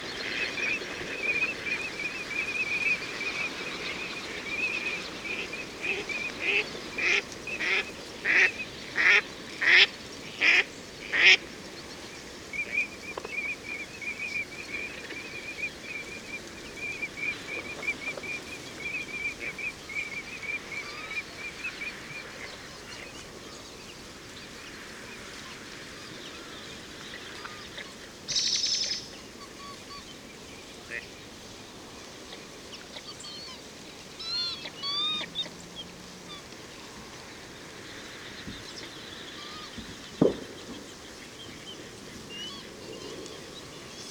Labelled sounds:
Eurasian Teal (Anas crecca)
- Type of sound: flight call
- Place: Saulgé, Vienne, Aquitaine-Limousin-Poitou-Charentes, France
- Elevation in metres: 130
- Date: 2021-01-17 09:00